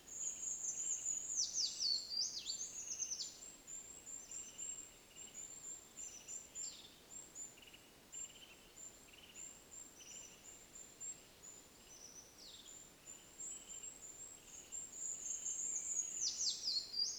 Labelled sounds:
Eurasian Treecreeper (Certhia familiaris)
- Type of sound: song